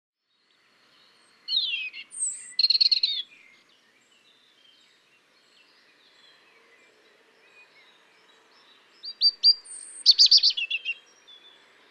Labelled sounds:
European Robin (Erithacus rubecula)
- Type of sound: song
- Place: São Lourenço, Setúbal, Setúbal, Portugal
- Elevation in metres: 320
- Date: 2018-05-02 10:30